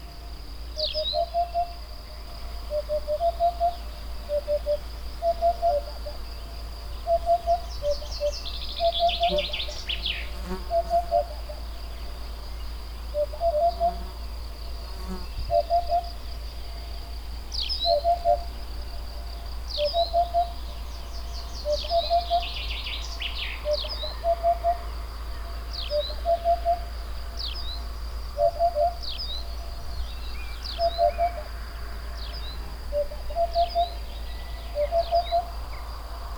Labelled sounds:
Eurasian Hoopoe (Upupa epops)
- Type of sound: song